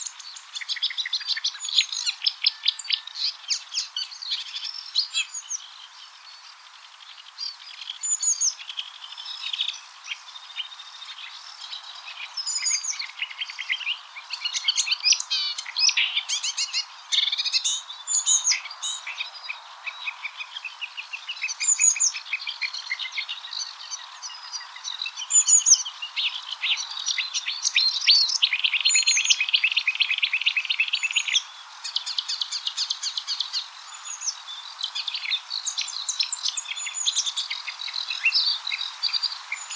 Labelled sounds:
Marsh Warbler (Acrocephalus palustris)
- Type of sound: song
- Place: Strängnäs Municipality, Södermanland County, Sweden
- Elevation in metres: 10
- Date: 2023-05-31 06:40